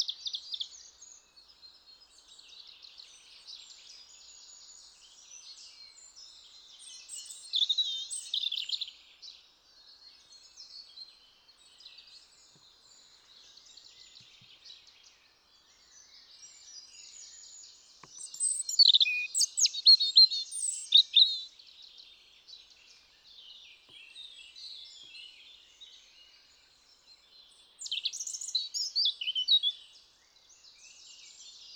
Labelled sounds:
European Robin (Erithacus rubecula)
- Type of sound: song